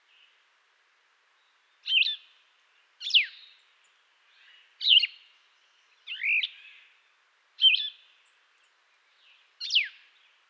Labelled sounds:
Plumbeous Vireo (Vireo plumbeus)
- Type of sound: song